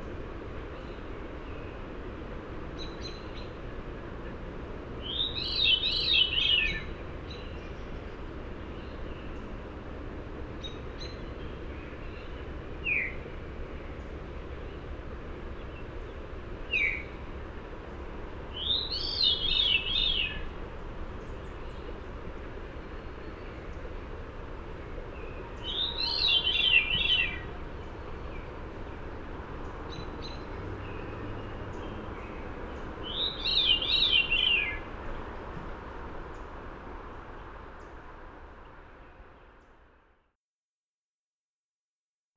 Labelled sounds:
Veery (Catharus fuscescens)